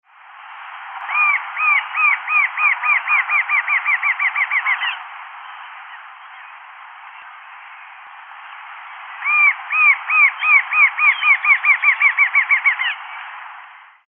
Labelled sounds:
Rufous-capped Antshrike (Thamnophilus ruficapillus)
- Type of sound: song
- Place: Otamendi, Campana, Buenos Aires, Argentina
- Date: 2001-11-20